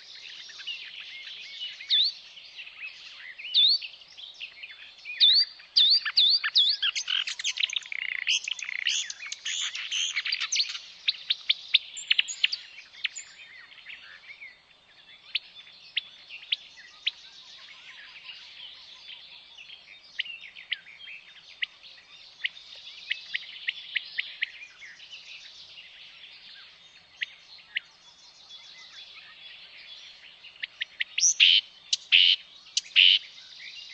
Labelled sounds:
Marsh Warbler (Acrocephalus palustris)
- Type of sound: song